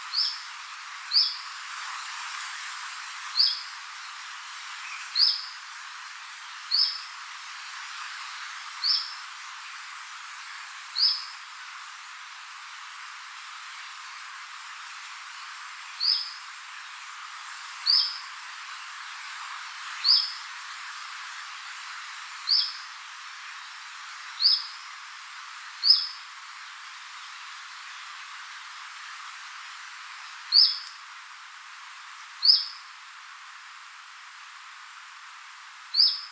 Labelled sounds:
Common Chiffchaff (Phylloscopus collybita)
- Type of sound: call